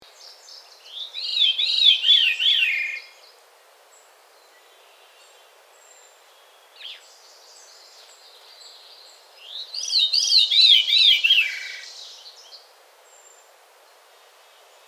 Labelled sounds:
Veery (Catharus fuscescens)
- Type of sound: call, song
- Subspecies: fuscescens
- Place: Cummington, Hampshire Co., Massachusetts, United States
- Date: 2008-06-21 14:00